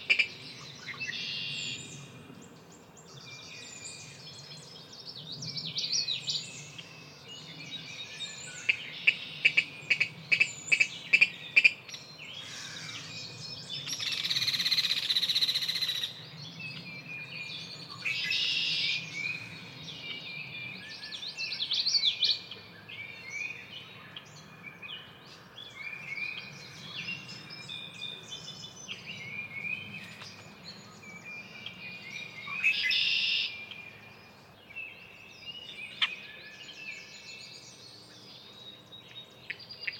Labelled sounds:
Virginia Rail (Rallus limicola)
- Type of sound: call